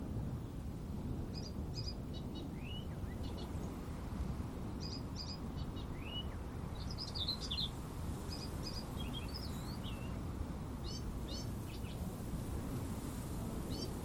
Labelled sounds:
Icterine Warbler (Hippolais icterina)
- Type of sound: song
- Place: Region Hannover (near Uetze), Niedersachsen, Germany
- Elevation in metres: 60
- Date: 2021-05-26 18:35
- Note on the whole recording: Tascam DR-05X – recording modified due to strong wind (-4Db). Recorded in bushes within the windpark Katensen. Background noise from windmill rotation